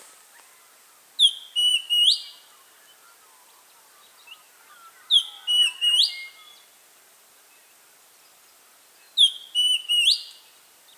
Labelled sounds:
Southern Scrub Robin (Drymodes brunneopygia)
- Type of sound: song
- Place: Serviceton, West Wimmera Shire, Victoria, Australia
- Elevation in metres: 120
- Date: 2022-12-17 08:30